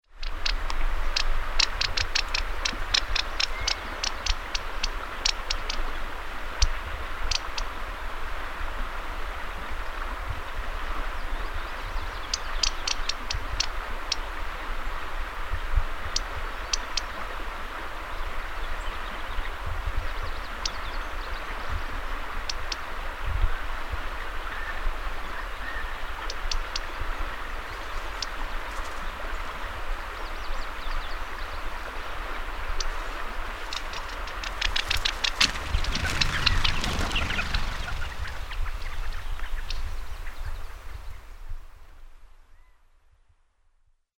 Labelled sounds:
California Quail (Callipepla californica)
- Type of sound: alarm call
- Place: Page Springs Campground, Harney County, Oregon, United States
- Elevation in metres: 1300
- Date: 2020-07-13 05:55